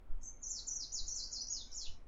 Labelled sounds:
Greenish Warbler (Phylloscopus trochiloides)
- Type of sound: song
- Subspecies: viridanus
- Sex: male
- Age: adult
- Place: Christiansø, Ertholmene, Capital Region of Denmark, Denmark
- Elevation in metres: 10
- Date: 2020-06-01 07:15
- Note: Filter: Noise redution A total of 3 males made territory with singing and hunting for each other. Probably 1-3 breeding pairs